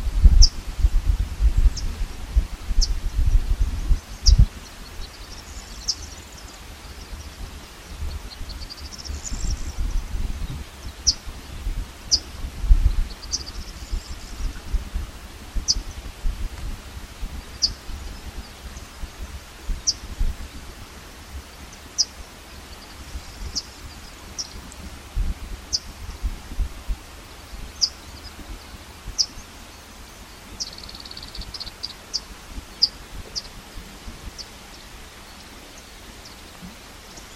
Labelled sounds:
Yellowhammer (Emberiza citrinella)
- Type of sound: call